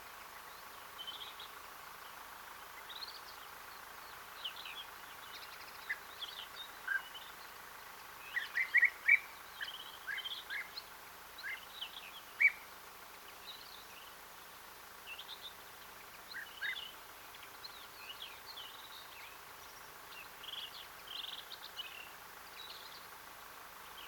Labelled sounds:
European Bee-eater (Merops apiaster)